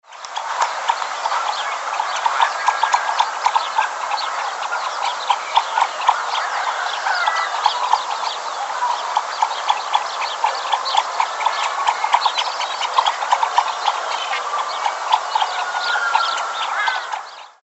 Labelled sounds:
Red Shoveler (Spatula platalea)
- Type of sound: song
- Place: Cartagena, Comuna Cartagena, V Region, Chile
- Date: 2006-09-23